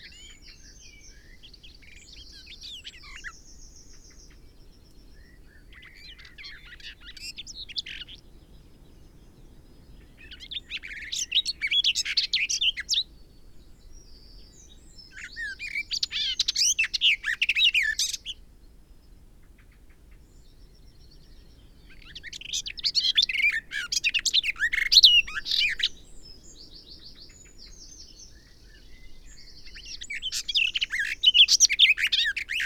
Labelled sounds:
Garden Warbler (Sylvia borin)
- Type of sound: song